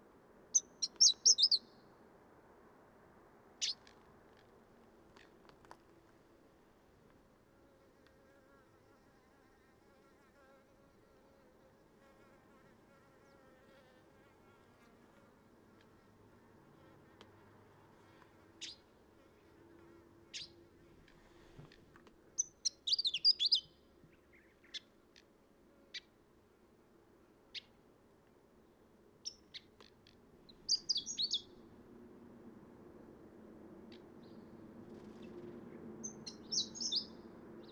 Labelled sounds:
Plain Leaf Warbler (Phylloscopus neglectus)
- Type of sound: call, song
- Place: Masafi, Ras al Khaimah, United Arab Emirates
- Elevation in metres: 500
- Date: 2022-10-27 07:00
- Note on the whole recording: both singing and calling